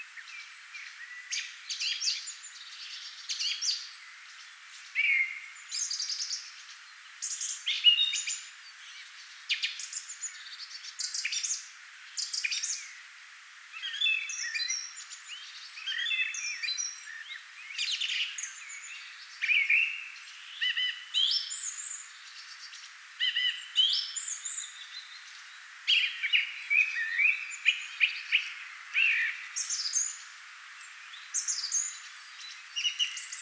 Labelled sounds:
Song Thrush (Turdus philomelos)
- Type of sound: song